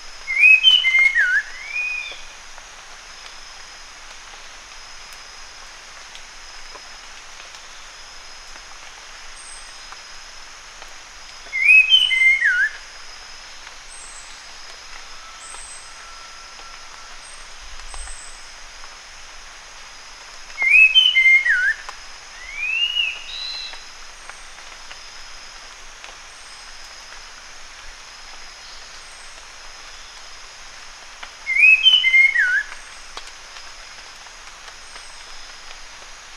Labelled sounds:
White-necked Babbler (Stachyris leucotis)
- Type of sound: song